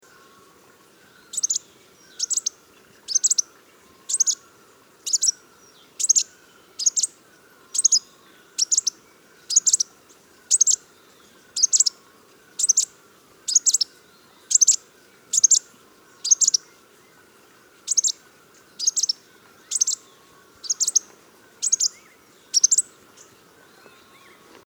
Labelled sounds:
Green-tailed Sunbird (Aethopyga nipalensis)
- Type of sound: song
- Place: Lama Camp, near Eaglenest WLS, Arunachal Pradesh, India
- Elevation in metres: 2400
- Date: 2019-04-22 13:00